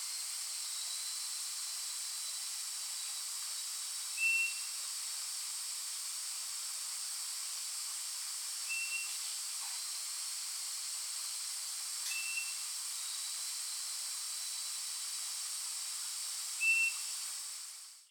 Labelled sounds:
Short-tailed Scimitar Babbler (Napothera danjoui)